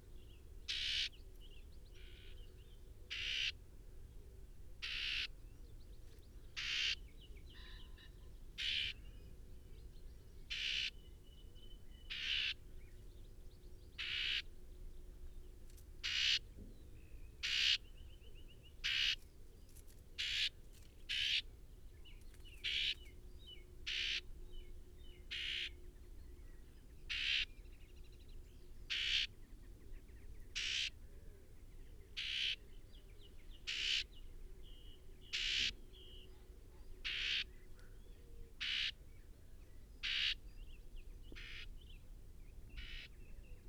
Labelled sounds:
Common Whitethroat (Curruca communis)
- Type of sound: call